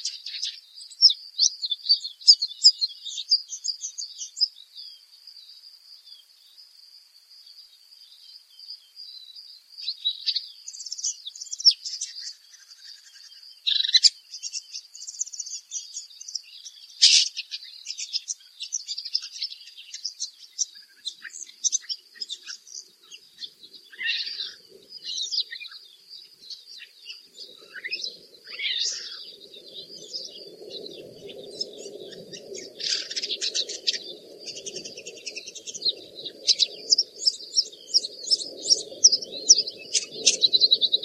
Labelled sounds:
Red-backed Shrike (Lanius collurio)
- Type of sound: song